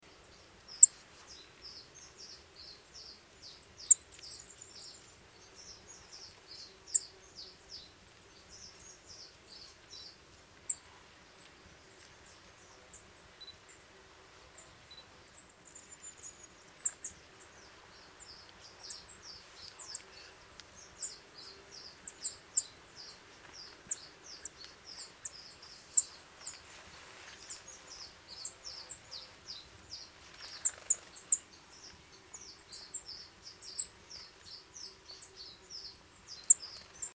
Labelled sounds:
Spectacled Whitestart (Myioborus melanocephalus)
- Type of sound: call
- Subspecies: ruficoronatus
- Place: Yanacocha reserve, Pichincha, Ecuador
- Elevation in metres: 3300
- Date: 2010-07-18 10:00